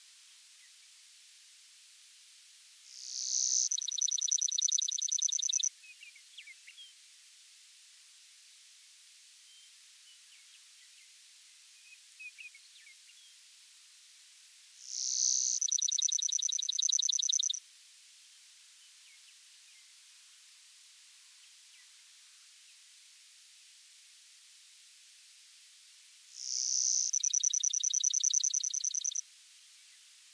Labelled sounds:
Brewer's Sparrow (Spizella breweri)
- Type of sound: song